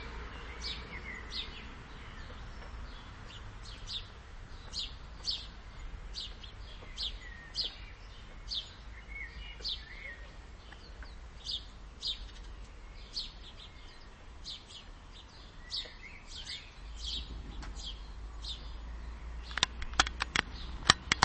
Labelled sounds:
House Sparrow (Passer domesticus)
- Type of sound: begging call, call
- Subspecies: domesticus
- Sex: male, uncertain
- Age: adult, nestling
- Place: Gmina Kęty (near Kęty), Powiat oświęcimski, Małopolskie, Poland
- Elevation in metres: 280
- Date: 2021-05-18 19:00
- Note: adult male with 2 fledglings